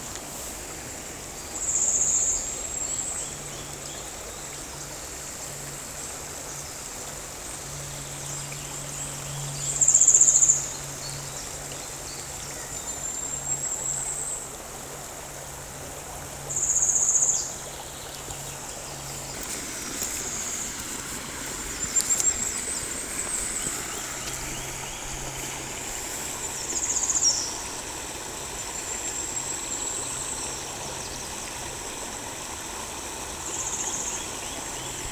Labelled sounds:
Grey Wagtail (Motacilla cinerea)
- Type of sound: song
- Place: Hellmühler Fließ, Biesenthal, Brandenburg, Germany
- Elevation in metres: 50
- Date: 2024-03-31 14:00